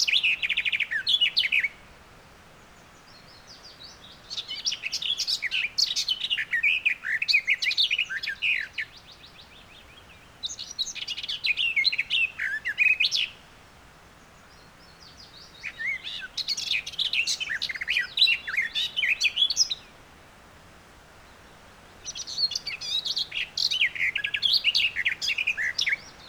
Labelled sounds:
Garden Warbler (Sylvia borin)